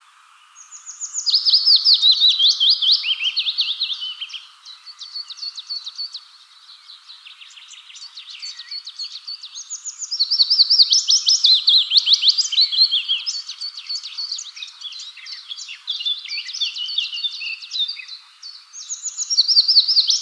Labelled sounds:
Willow Warbler (Phylloscopus trochilus)
- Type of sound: song
- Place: Siebentischwald, Augsburg, Bavarian Swabia, Bavaria, Germany
- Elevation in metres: 500
- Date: 2011-04-22